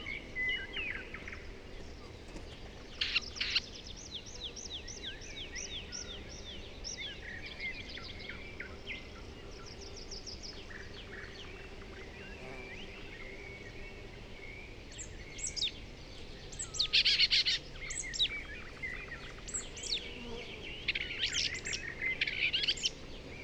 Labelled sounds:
Red-backed Shrike (Lanius collurio)
- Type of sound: song